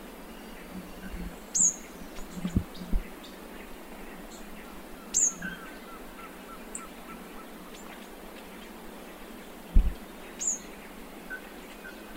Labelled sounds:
White-rimmed Warbler (Myiothlypis leucoblephara)